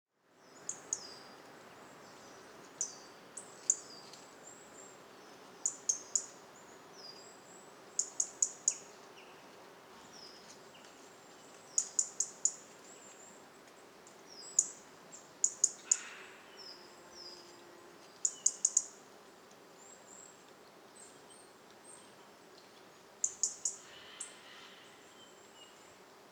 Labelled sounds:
European Robin (Erithacus rubecula)
- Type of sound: call
- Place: Sainte-Colombe-sur-Guette, Aude, Occitanie, France
- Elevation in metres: 1300
- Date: 2022-10-31 07:45